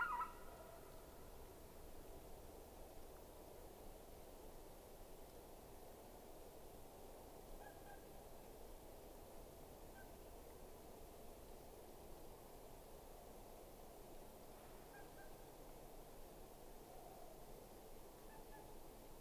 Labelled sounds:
Greater White-fronted Goose (Anser albifrons)
- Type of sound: nocturnal flight call